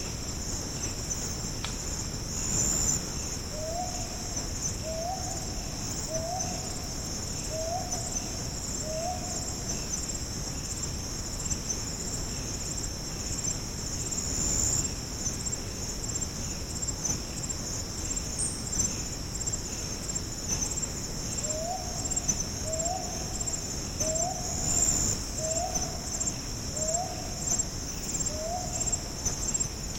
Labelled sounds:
Hume's Hawk-Owl (Ninox obscura)
- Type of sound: call